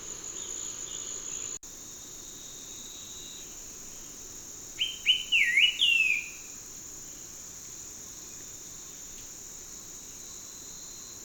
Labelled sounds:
Rufous-backed Sibia (Leioptila annectens)